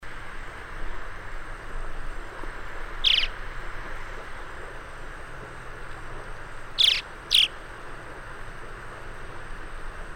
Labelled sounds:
Grey-breasted Martin (Progne chalybea)
- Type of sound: call, song
- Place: Serra dos Carajás. Road to dam at iron mine, Brazil
- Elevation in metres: 550
- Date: 2005-10-23 17:20
- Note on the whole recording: open area in terra firme forest - single bird, perched on post near water